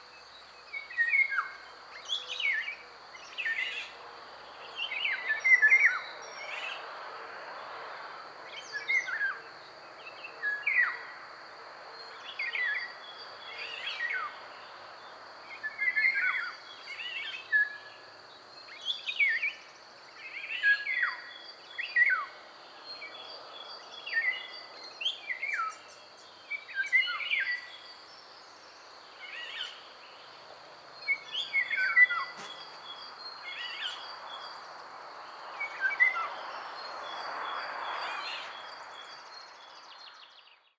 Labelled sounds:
Eurasian Golden Oriole (Oriolus oriolus)